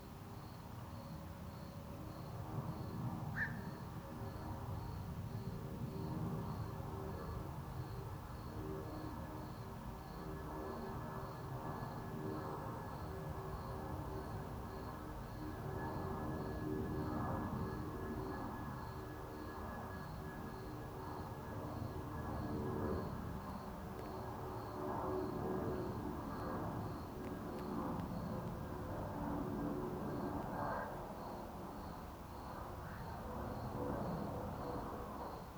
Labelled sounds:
Black-crowned Night Heron (Nycticorax nycticorax)
- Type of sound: nocturnal flight call
- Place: Waltenheim, Haut-Rhin, Grand Est, France
- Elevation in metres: 280
- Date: 2020-05-04 22:49